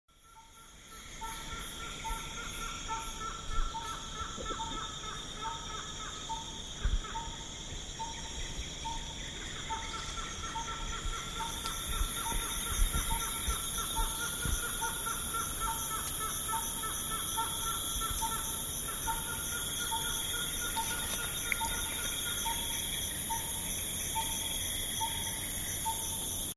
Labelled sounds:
Red-rumped Tinkerbird (Pogoniulus atroflavus)
- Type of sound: call
- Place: American University of Central Africa (AUCA), Equatorial Guinea
- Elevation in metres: 650
- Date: 2016-01-11 10:30